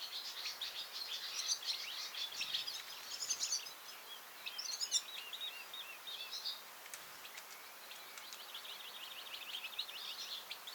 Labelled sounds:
European Goldfinch (Carduelis carduelis)